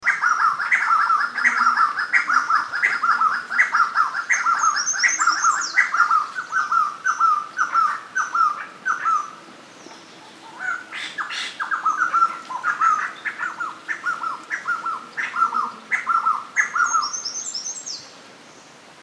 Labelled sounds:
White-crested Laughingthrush (Garrulax leucolophus)
- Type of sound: call
- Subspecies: patkaicus
- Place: Mishmi Hills, nr Tawarigaon (1), Arunachal Pradesh, India
- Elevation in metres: 850
- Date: 2013-04-13 10:05
- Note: Same birds as on XC157733